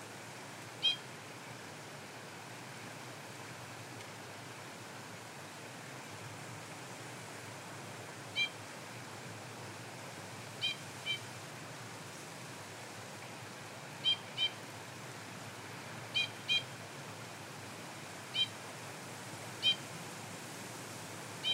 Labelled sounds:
Two-barred Crossbill (Loxia leucoptera)
- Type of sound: call